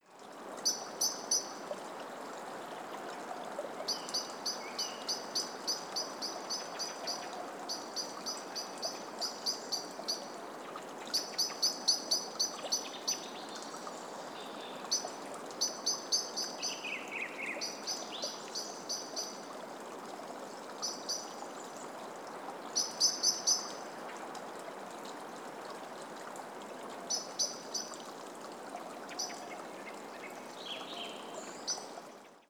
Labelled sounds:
Common Blackbird (Turdus merula)
- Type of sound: call
- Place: Sainte-Colombe-sur-Guette, Aude, Occitanie, France
- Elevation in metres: 1200
- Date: 2021-02-27 18:50